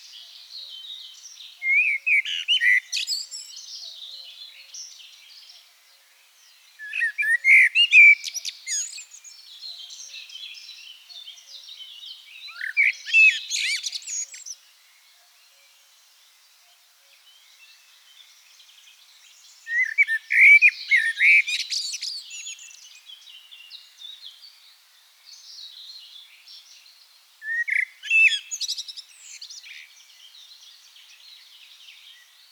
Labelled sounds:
Common Blackbird (Turdus merula)
- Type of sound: song